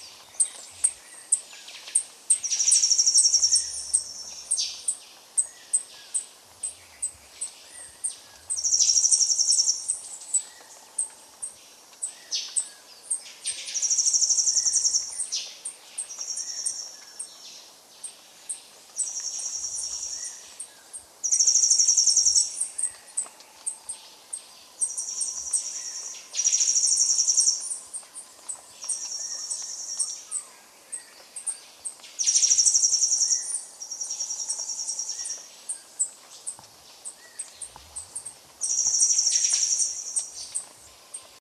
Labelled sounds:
Temminck's Seedeater (Sporophila falcirostris)
- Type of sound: song